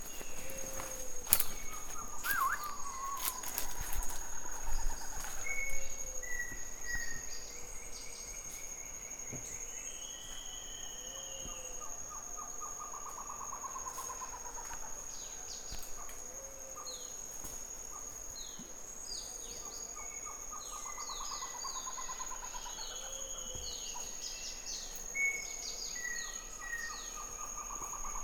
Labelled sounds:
Baird's Trogon (Trogon bairdii)
- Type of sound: song
- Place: Bosque del Rio Tigre Lodge, Osa Peninsula, Costa Rica
- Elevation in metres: 80
- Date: 2020-03-05 06:30